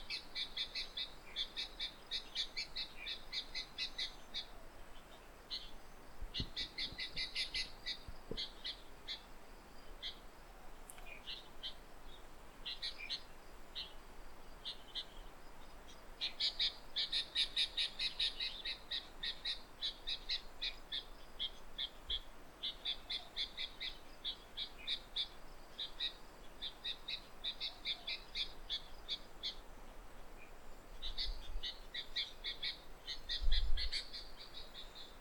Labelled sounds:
Sooty-headed Bulbul (Pycnonotus aurigaster)
- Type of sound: call